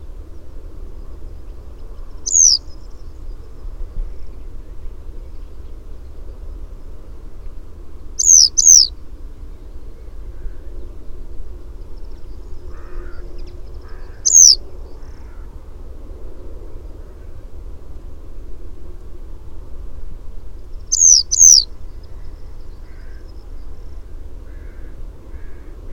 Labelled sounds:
Western Yellow Wagtail (Motacilla flava)
- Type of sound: call